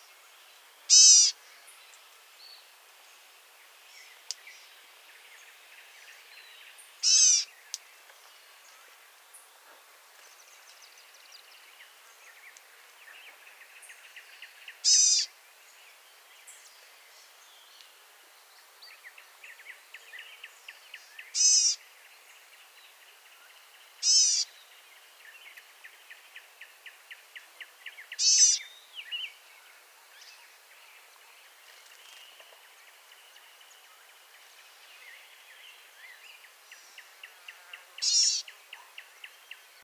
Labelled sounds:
White-browed Gnatcatcher (Polioptila bilineata)
- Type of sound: call